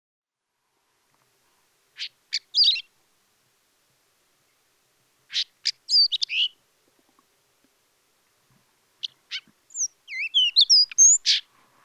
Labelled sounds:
Sabota Lark (Calendulauda sabota)
- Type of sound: song
- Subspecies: bradfieldi
- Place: Brandvlei area, Northern Cape, South Africa
- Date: 2017-09-21 08:00